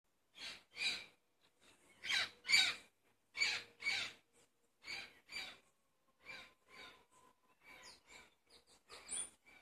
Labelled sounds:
Orange-winged Amazon (Amazona amazonica)
- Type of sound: flight call
- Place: Fort-de-France, Martinique, France
- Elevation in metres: 80
- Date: 2016-02-29 06:31
- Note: early morning after sunrise a couple flew through about 50m high